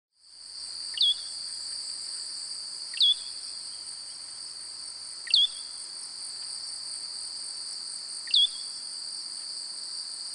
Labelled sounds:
Singing Cisticola (Cisticola cantans)
- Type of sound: song
- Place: Tujering, Gambia
- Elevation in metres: 20
- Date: 2018-06-28 17:30